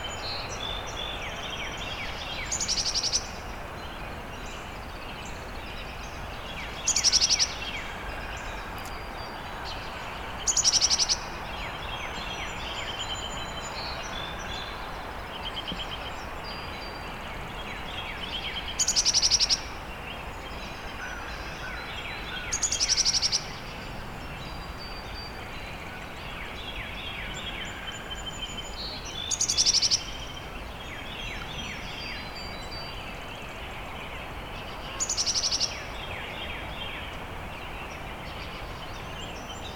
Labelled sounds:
Carolina Chickadee (Poecile carolinensis)